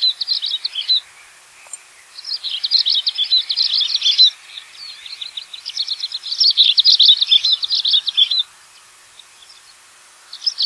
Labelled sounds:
Przevalski's Finch (Urocynchramus pylzowi)
- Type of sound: song